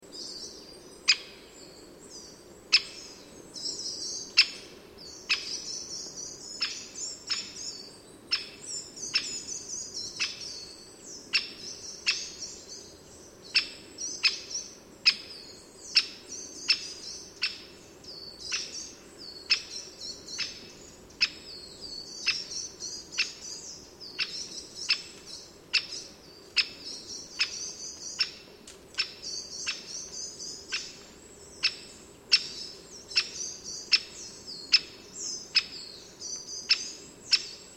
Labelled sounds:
Great Spotted Woodpecker (Dendrocopos major)
- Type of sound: call
- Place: Prémillieu, Ain, Auvergne-Rhône-Alpes, France
- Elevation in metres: 900
- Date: 2017-10-14 08:30